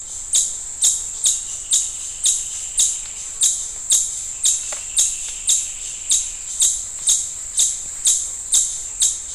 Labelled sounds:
Long-tailed Hermit (Phaethornis superciliosus)
- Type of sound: song
- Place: Junglaven area, Amazonas, Venezuela
- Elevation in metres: 100
- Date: 1993-11-01
- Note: ID certainty 100%. (Archiv. tape 5 side B track 9 seq. A)